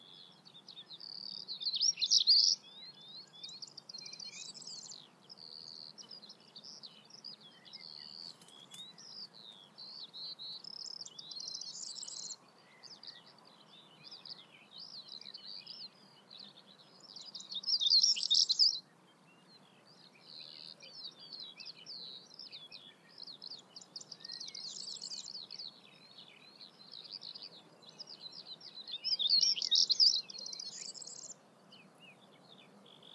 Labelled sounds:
European Stonechat (Saxicola rubicola)
- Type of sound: song
- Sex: male
- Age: adult
- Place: Dahme-Spreewald (near Bestensee), Brandenburg, Germany
- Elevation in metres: 40
- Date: 2022-06-27 05:31